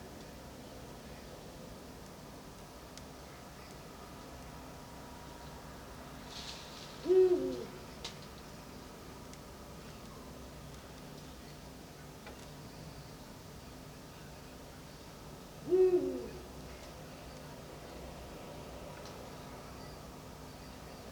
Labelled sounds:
Eurasian Eagle-Owl (Bubo bubo)
- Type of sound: song